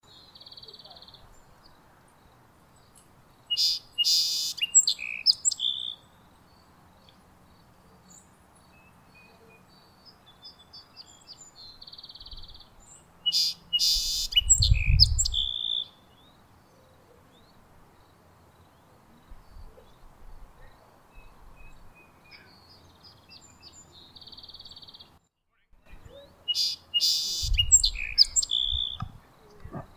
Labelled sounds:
Song Sparrow (Melospiza melodia)
- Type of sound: song
- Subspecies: heermanni
- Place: Davis, CA, United States
- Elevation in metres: 10
- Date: 2018-04-22 09:00